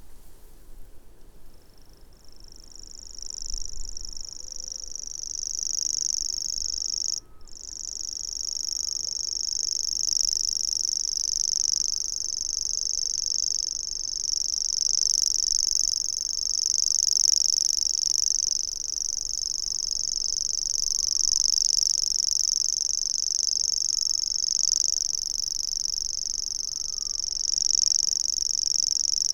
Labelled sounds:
Common Grasshopper Warbler (Locustella naevia)
- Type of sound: song